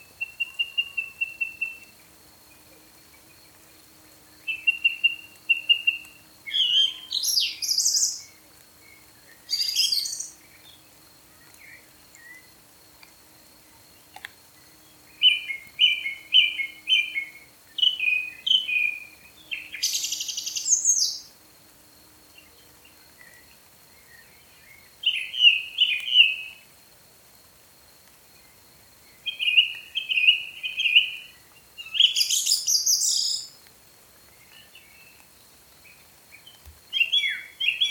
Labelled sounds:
Song Thrush (Turdus philomelos)
- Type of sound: song
- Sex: male
- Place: Nistoreşti, Comuna Alimpești, Județul Gorj, Romania
- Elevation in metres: 380
- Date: 2019-05-28 21:00
- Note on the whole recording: I've reduced the background noise (sorry about the dog, he's almost as enthusiastic as the bird). :-)